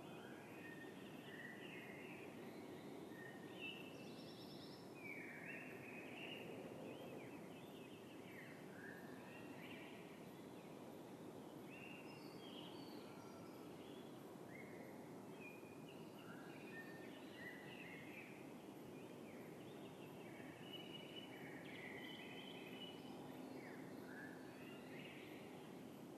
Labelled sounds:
Chinese Blackbird (Turdus mandarinus)